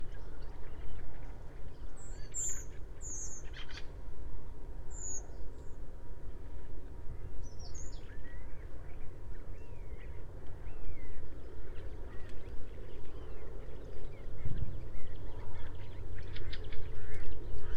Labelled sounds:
Redwing (Turdus iliacus)
- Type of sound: call
- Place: Ryedale District (near Helperthorpe), North Yorkshire, England, United Kingdom
- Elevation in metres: 90
- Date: 2016-12-11 08:41
- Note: Redwing call ... not filtered ... parabolic ... background noise